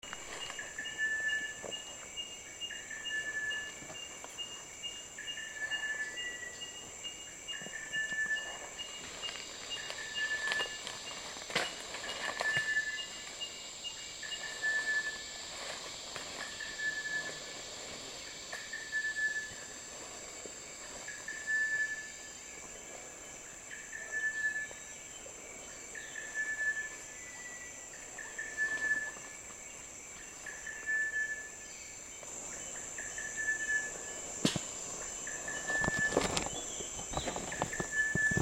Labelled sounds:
Rufous-winged Illadopsis (Illadopsis rufescens)
- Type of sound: call
- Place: Ankhasa NP Ghana, Ghana
- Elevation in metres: 40
- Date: 2013-03-29 07:00
- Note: Calling the monotonous "Dr Pepper" series, very hard to get onto as it sat about 2m up in small saplings